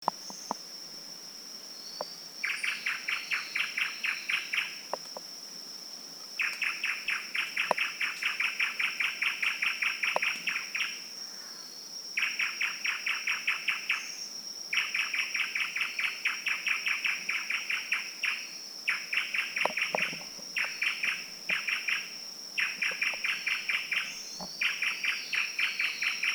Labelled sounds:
Blue-backed Manakin (Chiroxiphia pareola)
- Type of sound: call
- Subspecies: regina
- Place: Santa Cruz Cabrália, Bahia, Brazil
- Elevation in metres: 130
- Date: 2013-05-11 06:30
- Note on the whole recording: FCF0975 - Fonoteca Casa da Floresta